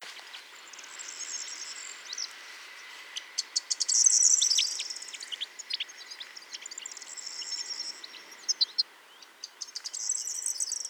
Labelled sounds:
European Goldfinch (Carduelis carduelis)
- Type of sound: call, flight call
- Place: Rogliano, Haute-Corse, Corse, France
- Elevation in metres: 0
- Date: 2019-04-13 07:00